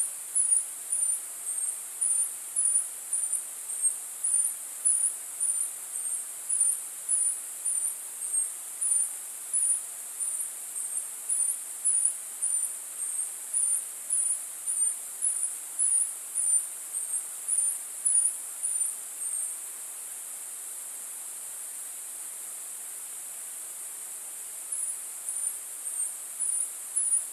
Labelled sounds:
Olive-striped Flycatcher (Mionectes olivaceus)